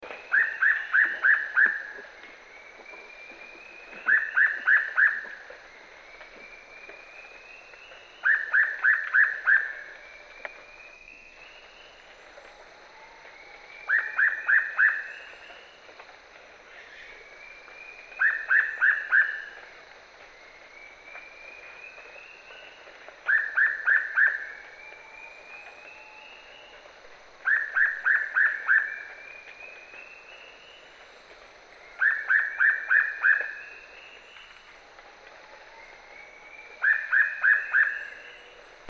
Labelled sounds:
Azure-breasted Pitta (Pitta steerii)
- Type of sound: song
- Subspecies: steerii
- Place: PICOP, Bislig, Mindanao, Philippines
- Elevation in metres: 160
- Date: 2001-02-10 07:26
- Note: Same individual as XC411776